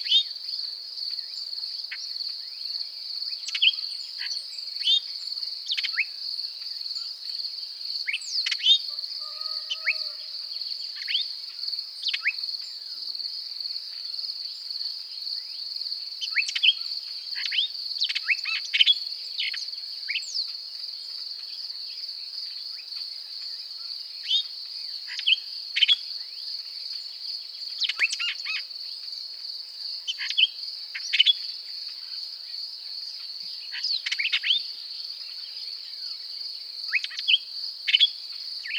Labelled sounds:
Hooded Oriole (Icterus cucullatus)
- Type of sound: dawn song